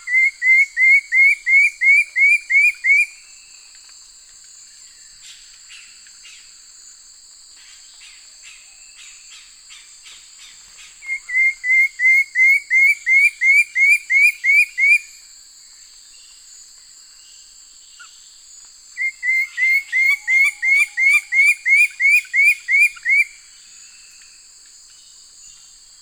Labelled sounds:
Fulvous Antshrike (Frederickena fulva)
- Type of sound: song